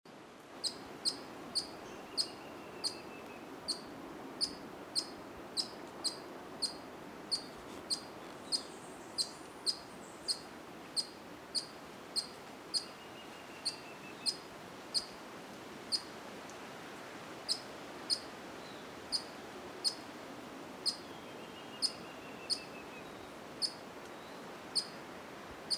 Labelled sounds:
White-vented Plumeleteer (Chalybura buffonii)
- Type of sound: call
- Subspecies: intermedia
- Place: Campo Verde, Tumbes, Peru
- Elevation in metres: 800
- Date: 2009-06-16 09:10
- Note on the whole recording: Calls from a male caught in mist net in understory of humid forest